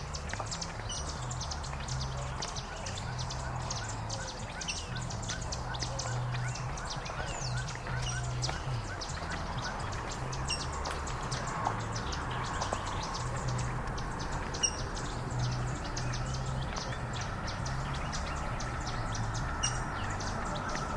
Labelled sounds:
Rose-breasted Grosbeak (Pheucticus ludovicianus)
- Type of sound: call
- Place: Laguna Resort, Departamento de Francisco Morazán, Honduras
- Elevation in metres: 1100
- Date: 2018-11-02 09:00